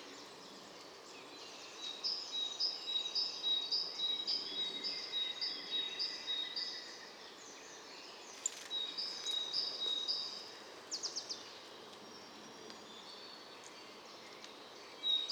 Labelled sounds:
Eurasian Nuthatch (Sitta europaea)